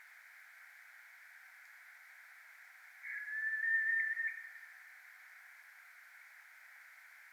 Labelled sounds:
Western Barn Owl (Tyto alba)
- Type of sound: flight call
- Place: Fontaine-le-Comte, Vienne, Nouvelle-Aquitaine, France
- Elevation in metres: 140
- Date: 2020-04-15 02:18
- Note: Recorded with Zoom SGH-6 + Zoom F1